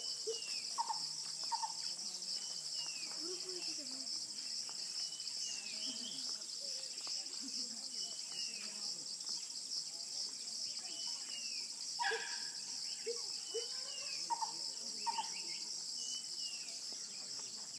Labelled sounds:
Lesser Coucal (Centropus bengalensis)
- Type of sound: song
- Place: Kaptai National Park, Rangamati Hill District, Chittagong Division, Bangladesh
- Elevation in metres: 80
- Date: 2014-08-15 15:30